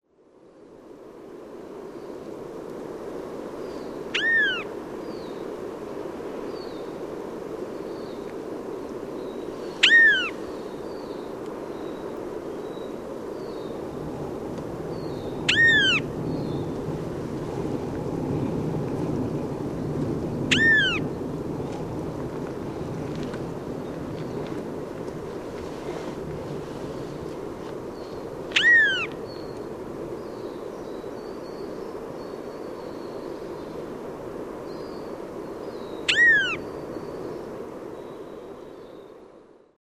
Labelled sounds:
Siberian Jay (Perisoreus infaustus)
- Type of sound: call
- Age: adult
- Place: Kittan, Rönnbacken, Ockelbo Municipality, Gävleborgs län, Sweden
- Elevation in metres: 260
- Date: 2020-04-01 10:20